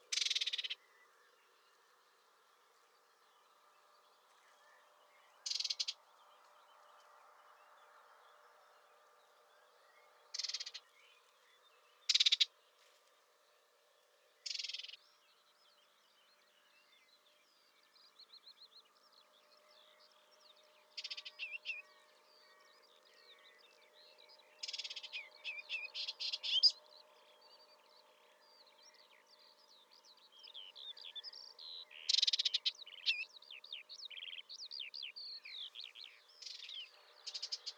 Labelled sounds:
Melodious Warbler (Hippolais polyglotta)
- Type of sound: call, rattle
- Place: Chavenay, Yvelines, Île-de-France, France
- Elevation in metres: 130
- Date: 2020-05-08 09:00